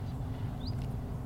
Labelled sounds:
Common Chiffchaff (Phylloscopus collybita)
- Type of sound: call
- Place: Tarragonès (near Cambrils), Tarragona, Catalunya, Spain
- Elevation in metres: 30
- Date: 2020-01-12 10:30